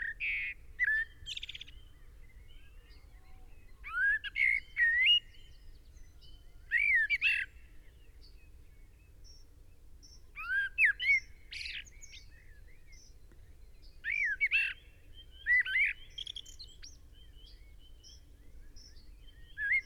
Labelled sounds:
Common Blackbird (Turdus merula)
- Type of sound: song